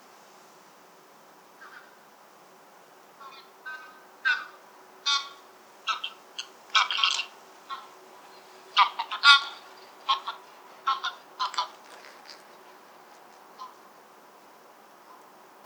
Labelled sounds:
Greylag Goose (Anser anser)
- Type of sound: nocturnal flight call
- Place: Ida Gerhard, Netherlands
- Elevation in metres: 10
- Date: 2022-10-24 05:48